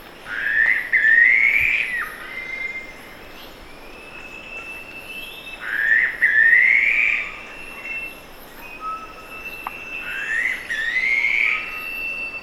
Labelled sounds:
Black-faced Pitta (Pitta anerythra)
- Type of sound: song